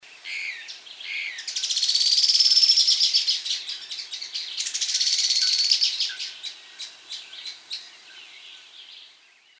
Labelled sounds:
Greenish Tyrannulet (Phyllomyias virescens)
- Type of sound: song
- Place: Estrada da Graciosa, Paraná state, Brazil
- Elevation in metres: 875
- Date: 2002-12-02 09:07